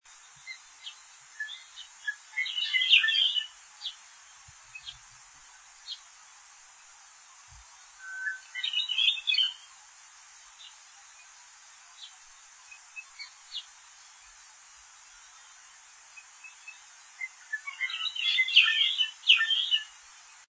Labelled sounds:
Golden-tufted Mountain Grackle (Macroagelaius imthurni)
- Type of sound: call, song
- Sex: female, male
- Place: Soldier's Monument area, Bolivar, Venezuela
- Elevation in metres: 1400
- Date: 2007-05-23 16:30
- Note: Songs and calls of a group of 7 grackles in Miconia woodland. In background distant bellbirds